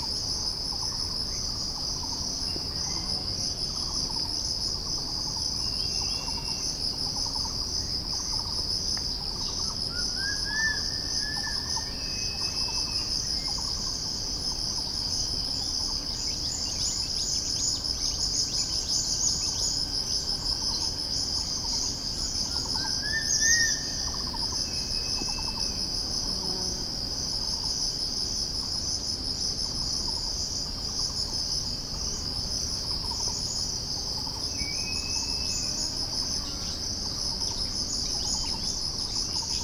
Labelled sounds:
Crested Serpent Eagle (Spilornis cheela)